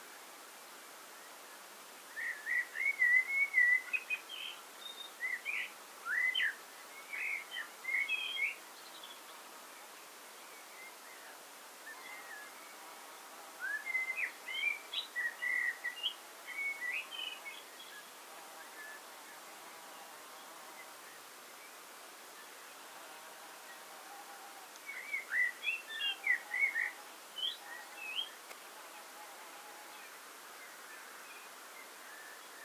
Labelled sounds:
Common Blackbird (Turdus merula)
- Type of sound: song